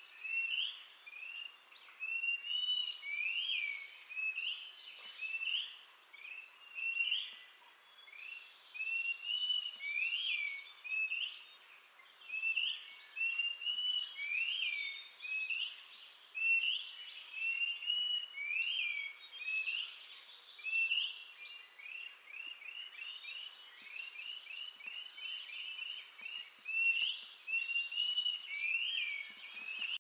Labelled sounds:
Greater Pewee (Contopus pertinax)
- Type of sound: dawn song